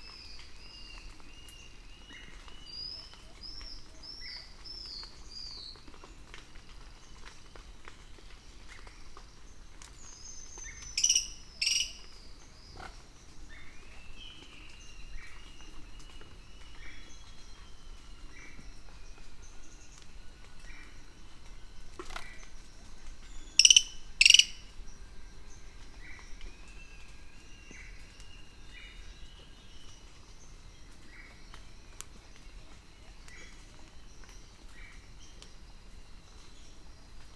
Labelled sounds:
Drab-breasted Bamboo Tyrant (Hemitriccus diops)
- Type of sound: song